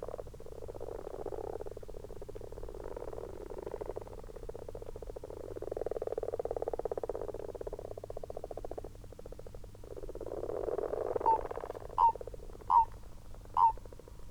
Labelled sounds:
Common Frog (Rana temporaria)
- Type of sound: advertisement call